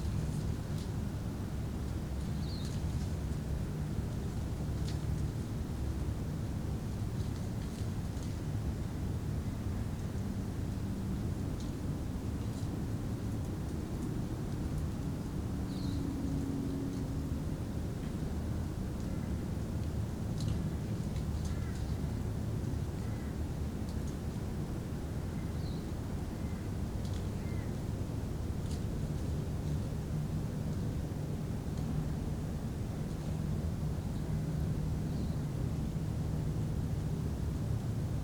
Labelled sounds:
Silvereye (Zosterops lateralis)
- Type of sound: nocturnal flight call